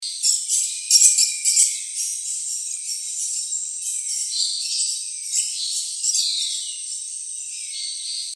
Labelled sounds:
Red-fronted Lorikeet (Hypocharmosyna rubronotata)
- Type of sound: flight call
- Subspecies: rubronotata
- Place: Nimbokrang, Indonesia
- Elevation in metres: 40
- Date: 2009-07-30